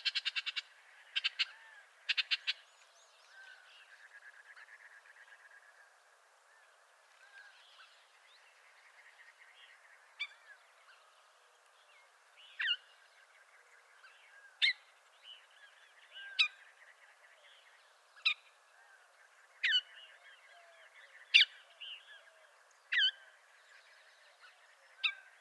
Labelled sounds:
Bullock's Oriole (Icterus bullockii)
- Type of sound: dawn calling